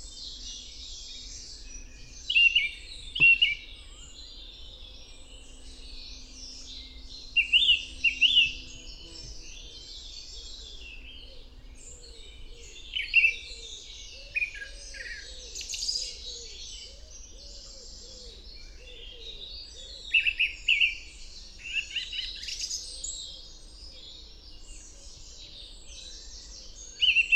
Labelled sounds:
Song Thrush (Turdus philomelos)